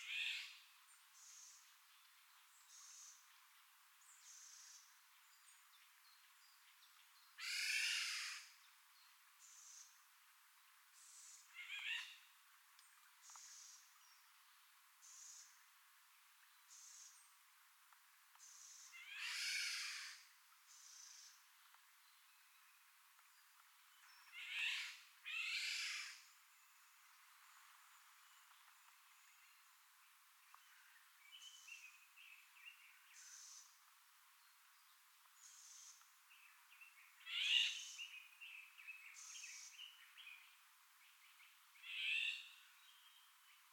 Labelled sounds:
Eurasian Golden Oriole (Oriolus oriolus)